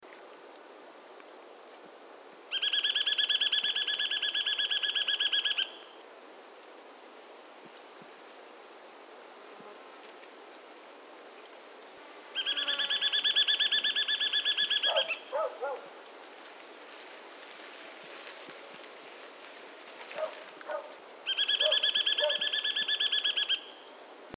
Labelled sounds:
Black-necked Woodpecker (Colaptes atricollis)
- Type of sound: call, song
- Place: Huachupampa turnoff, Sta. Eulalia Rd, near San Pedro de Casta, Lima dept., Peru
- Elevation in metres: 3200
- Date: 2013-09-23 08:11
- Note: Song? Call? My last recording this day since pretty soon the altitude got me between 10:00 and 16:00 -I've known better days! High-pass 300Hz, volume up